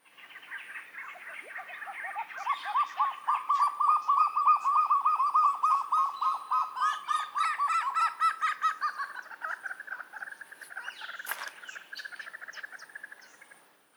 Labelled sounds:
Western Plantain-eater (Crinifer piscator)
- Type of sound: call
- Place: Le Firdou, Kolda, Casamance, Senegal
- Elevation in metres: 10
- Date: 2019-05-16 07:30